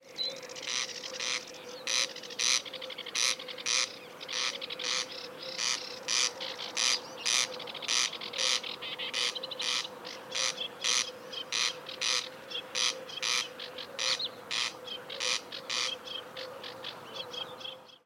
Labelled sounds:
Corn Crake (Crex crex)
- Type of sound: song
- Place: Biebrzański NP, Gmina Jaświły, Mońki County, Podlaskie Voivodeship, Poland
- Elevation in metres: 110
- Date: 2022-06-05 15:00